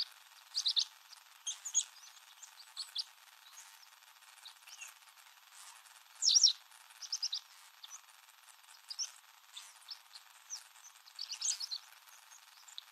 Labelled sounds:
White Wagtail (Motacilla alba)